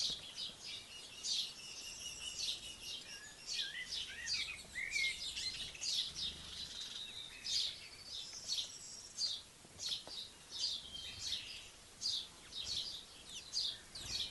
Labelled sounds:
House Sparrow (Passer domesticus)